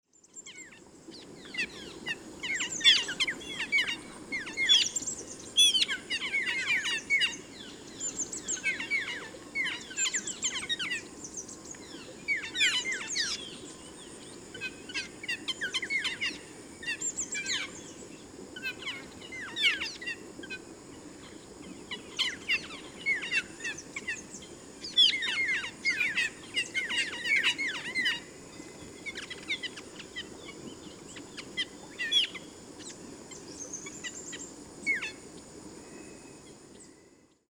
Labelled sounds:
Metallic Starling (Aplonis metallica)
- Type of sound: call
- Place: Lolobata National Park, Binagara Halmahera, Indonesia
- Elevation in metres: 190
- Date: 2015-01-06 07:57
- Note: Calls from a flock with adult and juvenile